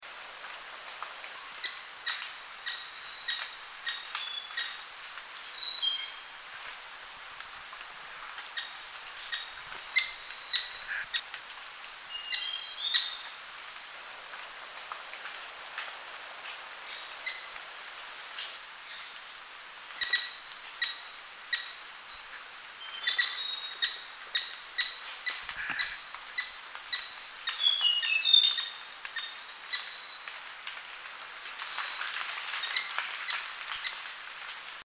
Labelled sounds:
Maroon Woodpecker (Blythipicus rubiginosus)
- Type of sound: call
- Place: Tapan Road, West Sumatra, Sumatra, Indonesia
- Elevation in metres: 1100
- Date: 2016-07-09 07:32